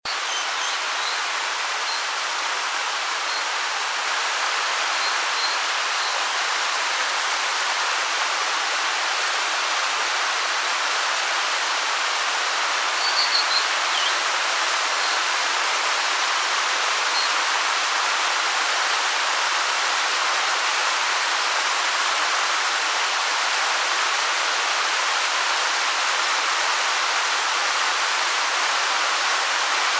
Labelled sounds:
White-capped Dipper (Cinclus leucocephalus)
- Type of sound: call
- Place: Lampa, Junin, Peru
- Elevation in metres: 2700
- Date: 2008-06-12 14:00
- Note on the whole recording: Two birds feeding along edge of small stream. One was observed fluttering wings, and the more musical vocalizations may be begging vocalizations, although both birds appeared to be adult in plumage